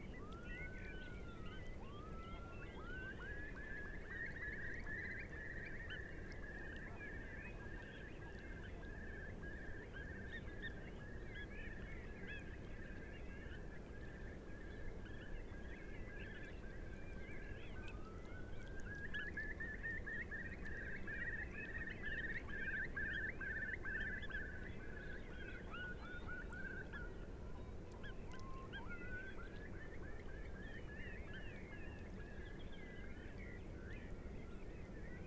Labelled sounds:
Eurasian Curlew (Numenius arquata)